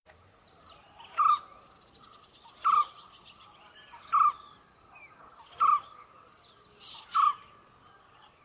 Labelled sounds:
White-cheeked Barbet (Psilopogon viridis)
- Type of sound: call, song
- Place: Manipal, Udupi, Karnataka, India
- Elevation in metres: 100
- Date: 2015-12-11 07:30